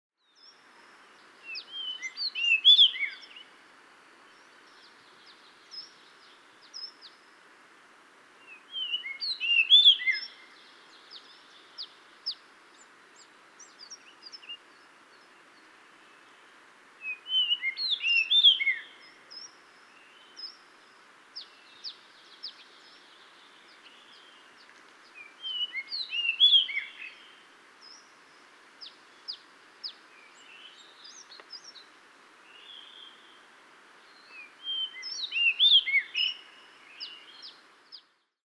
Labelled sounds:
Cape Rock Thrush (Monticola rupestris)